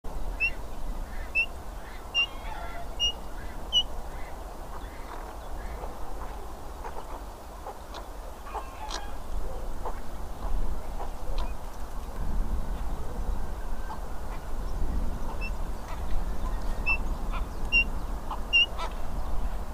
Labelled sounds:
Black-winged Kite (Elanus caeruleus)
- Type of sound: call, flight call
- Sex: female, male
- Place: espartinas, sevilla, andalucía, Spain
- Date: 2017-01-07